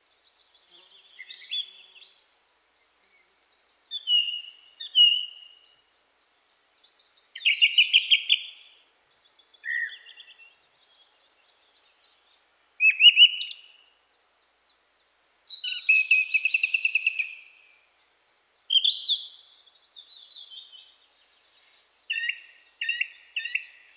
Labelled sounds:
Song Thrush (Turdus philomelos)
- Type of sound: song